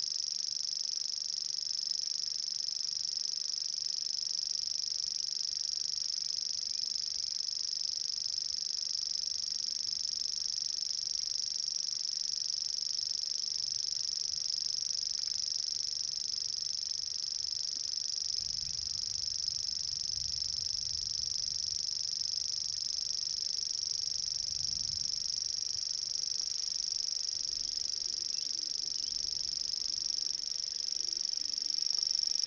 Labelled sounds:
Common Grasshopper Warbler (Locustella naevia)
- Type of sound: song